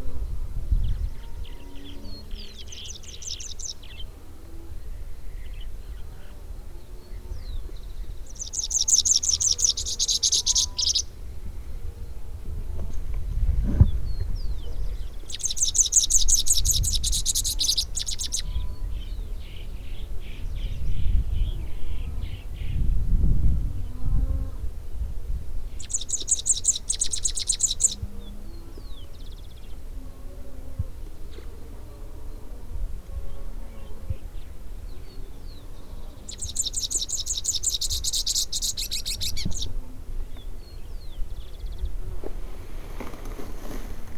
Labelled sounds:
Greater Yellow Finch (Sicalis auriventris)
- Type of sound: song